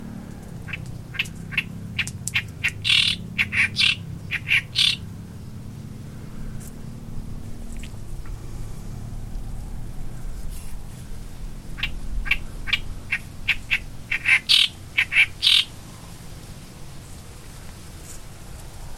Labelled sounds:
Clamorous Reed Warbler (Acrocephalus stentoreus)
- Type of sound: song
- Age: adult
- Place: Dead Sea Region (near Neve Zohar), Be'er Sheva, South District, Israel
- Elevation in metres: -390
- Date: 2018-02-15 15:30
- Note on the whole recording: No modification. The bird sang from a reed belt along a ditch or little pool. The same bird as on XC640916